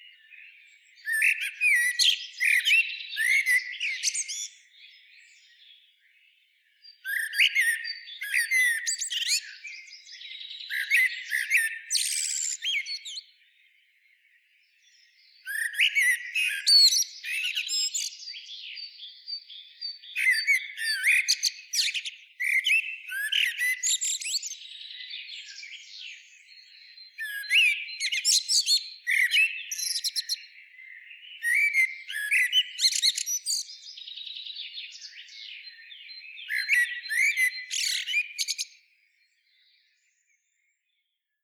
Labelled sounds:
Common Blackbird (Turdus merula)
- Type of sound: song